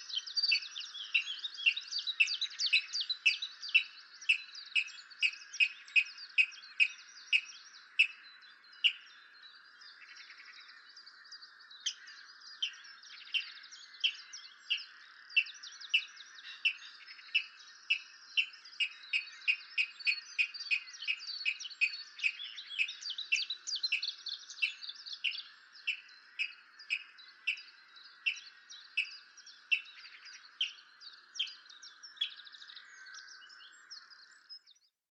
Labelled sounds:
Water Rail (Rallus aquaticus)
- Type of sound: song